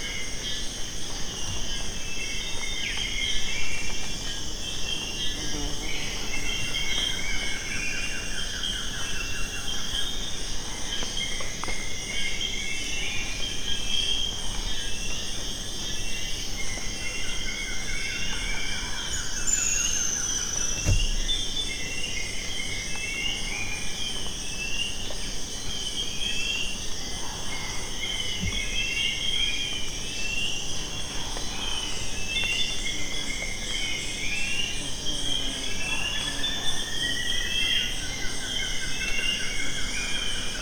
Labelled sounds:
Golden-crowned Spadebill (Platyrinchus coronatus)
- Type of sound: song